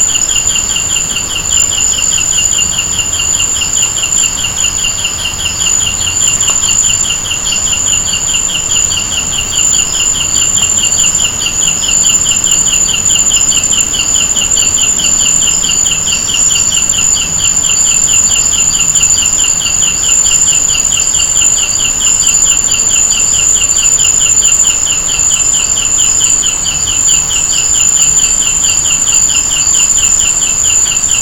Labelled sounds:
El Oro Tapaculo (Scytalopus robbinsi)
- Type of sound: song